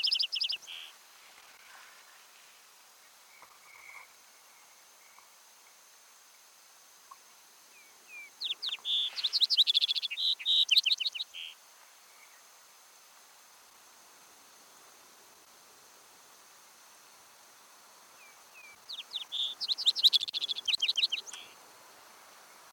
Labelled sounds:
Vesper Sparrow (Pooecetes gramineus)
- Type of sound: song